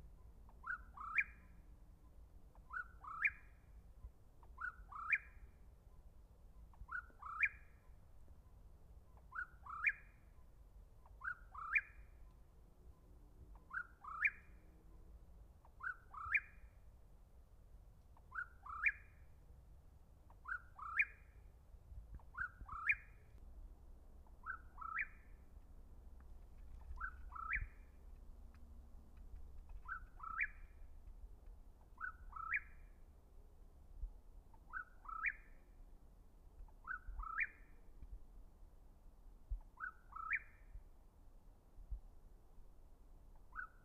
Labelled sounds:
Mexican Whip-poor-will (Antrostomus arizonae)
- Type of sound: song